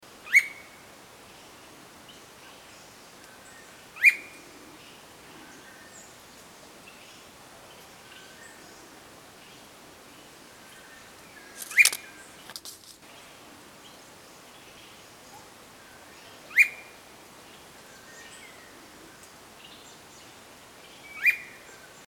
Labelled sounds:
Brown-crested Flycatcher (Myiarchus tyrannulus)
- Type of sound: call
- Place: San Francisco Menéndez, Ahuachapán, El Salvador
- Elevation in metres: 650
- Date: 2015-02-12 16:00